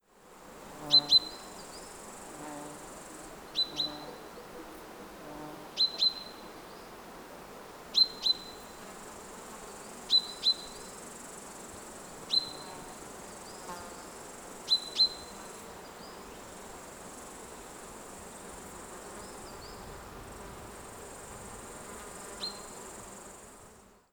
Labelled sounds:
Common Chaffinch (Fringilla coelebs)
- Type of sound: call
- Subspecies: coelebs
- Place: Saint-Julien-en-Beauchêne, Hautes-Alpes, Provence-Alpes-Côte d'Azur, France
- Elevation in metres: 1400
- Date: 2015-07-17 20:30
- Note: Also Tettigonia cantans bushcricket in the background